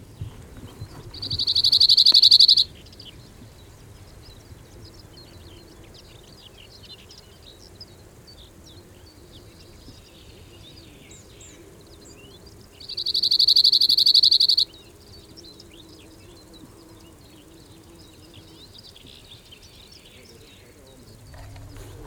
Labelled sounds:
Cirl Bunting (Emberiza cirlus)
- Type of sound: song